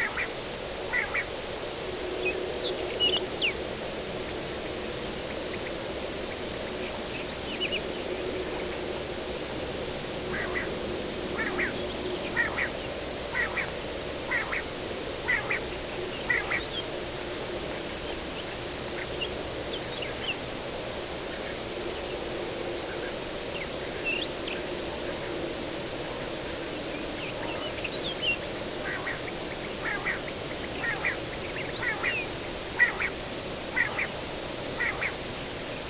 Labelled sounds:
Common Quail (Coturnix coturnix)
- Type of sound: song